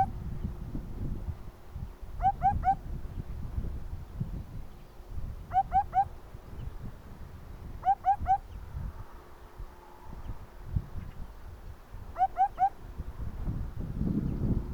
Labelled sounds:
Eurasian Hoopoe (Upupa epops)
- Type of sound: call